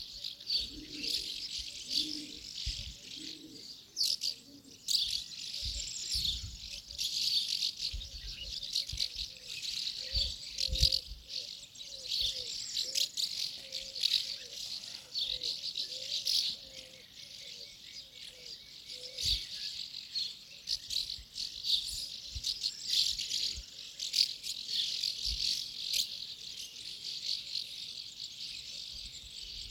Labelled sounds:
Common House Martin (Delichon urbicum)
- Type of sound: call